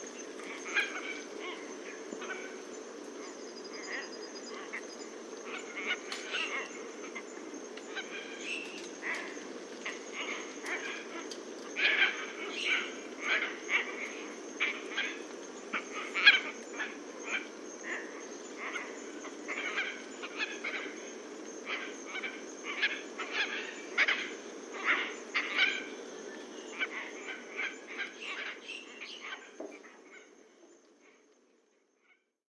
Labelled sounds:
Red-tailed Tropicbird (Phaethon rubricauda)
- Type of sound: call